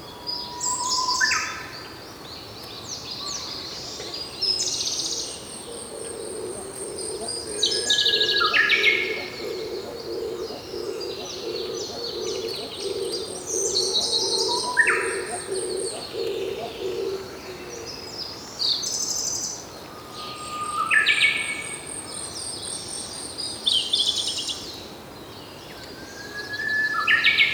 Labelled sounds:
Oriental Turtle Dove (Streptopelia orientalis)
- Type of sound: call, duet
- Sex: male
- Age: adult
- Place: Suburbs of Sapporo, Hokkaido, Japan
- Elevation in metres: 20
- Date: 2022-05-13 04:30
- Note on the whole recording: call; 0:35-1:00, 1:18-1:40 (duet 1:26-)